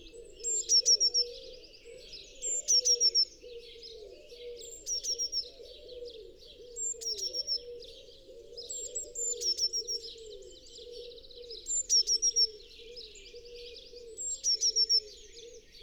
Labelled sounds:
Eurasian Blue Tit (Cyanistes caeruleus)
- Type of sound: call